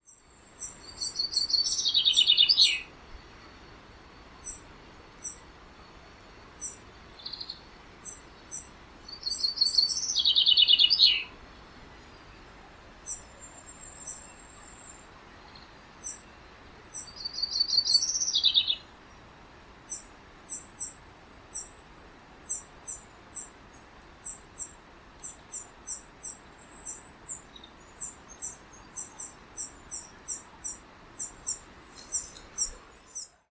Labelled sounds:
Common Chaffinch (Fringilla coelebs)
- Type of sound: song
- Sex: male
- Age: adult
- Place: Litoral de Moledo, Caminha, Viana do Castelo, Portugal
- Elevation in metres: 10
- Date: 2023-07-15 13:33